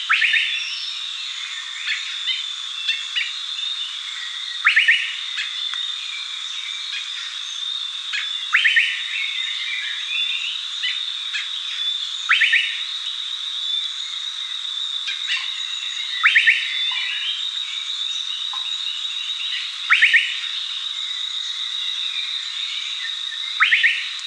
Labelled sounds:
Fülleborn's Boubou (Laniarius fuelleborni)
- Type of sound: call
- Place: Nyumbanitu, Udzungwa Mts, Iringa Region, Tanzania
- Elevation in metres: 1660
- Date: 2002-12-07
- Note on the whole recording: This species calls very differently across its range - another species that is an overlooked composite? Faint in the background is also a Dabbled-breasted Mountain Robin (Dabble-breast)